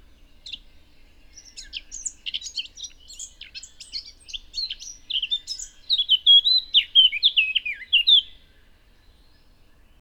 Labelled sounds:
Eurasian Blackcap (Sylvia atricapilla)
- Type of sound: song